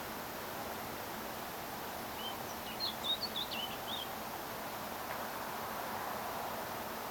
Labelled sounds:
Eurasian Blackcap (Sylvia atricapilla)
- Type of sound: nocturnal flight call, song
- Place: Bekemaheerd, Groningen, Groningen, Netherlands
- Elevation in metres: 0
- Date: 2020-04-15 02:30